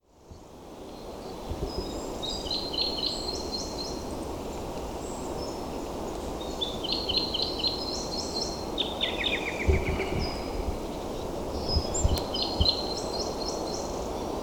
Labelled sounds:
Red Crossbill (Loxia curvirostra)
- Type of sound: song
- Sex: male
- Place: Bocchigliero, Provincia di Cosenza, Calabria, Italy
- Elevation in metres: 1100
- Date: 2021-07-21 18:48